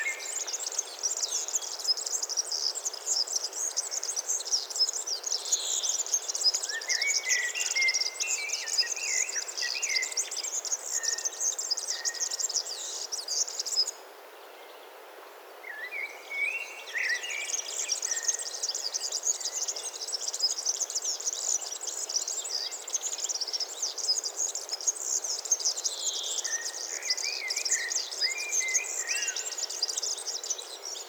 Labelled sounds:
European Serin (Serinus serinus)
- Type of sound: song
- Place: Berlin, Berlin, Germany
- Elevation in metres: 30
- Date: 2017-03-11 07:00